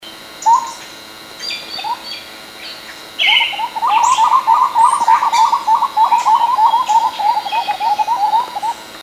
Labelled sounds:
Blue-throated Motmot (Aspatha gularis)
- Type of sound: alarms
- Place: Union Juarez, Chiapas, Mexico
- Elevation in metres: 1870
- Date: 2009-03-11
- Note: Alarm calls given in response to playback